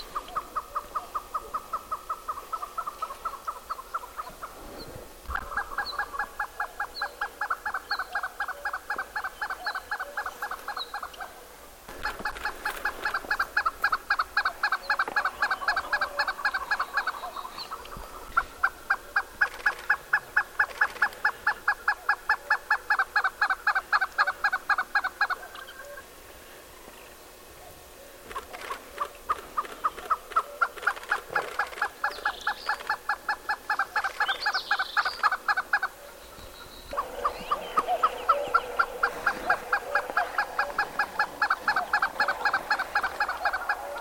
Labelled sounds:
Przevalski's Partridge (Alectoris magna)
- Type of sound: song
- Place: Haixi, Qinghai, China
- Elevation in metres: 3300
- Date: 2014-07-03 08:00